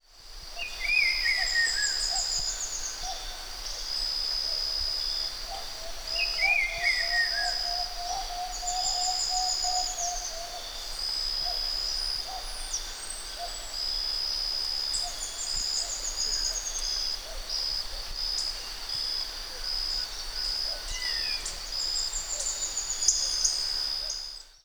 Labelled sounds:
Ash-browed Spinetail (Cranioleuca curtata)
- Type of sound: song
- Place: Wild Sumaco Lodge, Cantón Archidona, Napo, Ecuador
- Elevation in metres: 1500
- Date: 2024-03-05 09:25